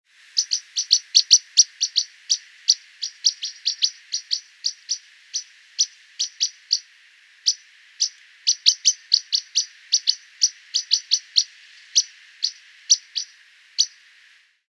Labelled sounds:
Western Rock Nuthatch (Sitta neumayer)
- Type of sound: call
- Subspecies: neumayer
- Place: Općina Starigrad, Zadarska županija, Croatia
- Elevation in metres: 650
- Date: 2021-08-17 19:00